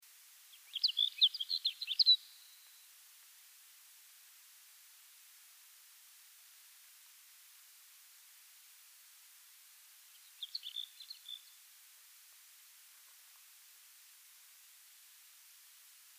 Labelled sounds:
Bell's Sparrow (Artemisiospiza belli)
- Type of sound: call, song
- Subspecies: cinerea
- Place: N of Laguna Manuela, Ensenada, Baja California, Mexico
- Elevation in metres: 10
- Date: 2021-04-22 10:11